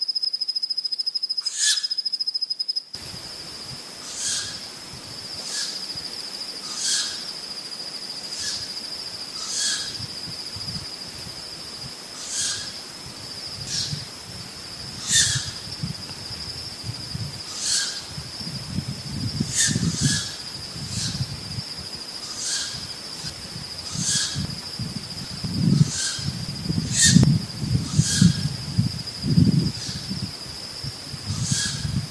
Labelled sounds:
Omani Owl (Strix butleri)
- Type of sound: call